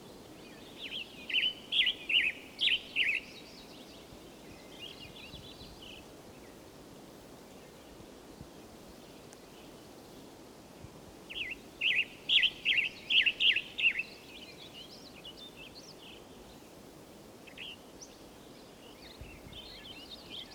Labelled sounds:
Western Tanager (Piranga ludoviciana)
- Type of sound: song